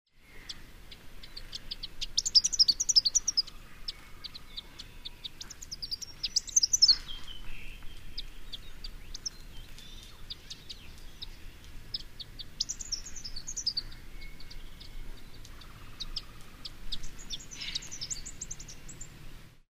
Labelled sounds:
Yellow-rumped Thornbill (Acanthiza chrysorrhoa)
- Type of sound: song
- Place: Missionary Road, North Bruny, Tasmania, Australia
- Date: 2023-11-01 13:00